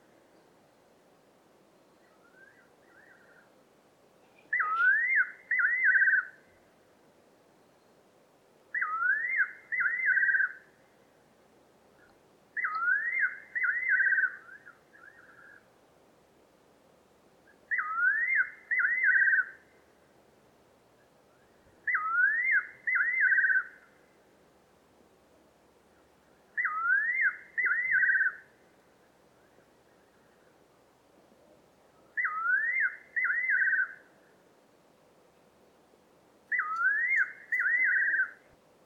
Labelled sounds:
Fiery-necked Nightjar (Caprimulgus pectoralis)
- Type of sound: song